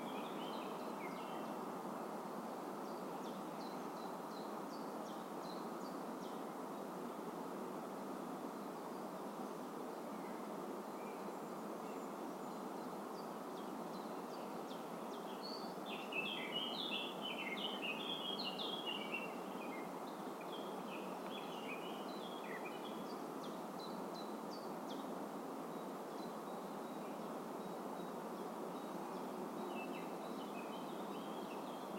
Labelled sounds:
Eurasian Blackcap (Sylvia atricapilla)
- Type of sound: song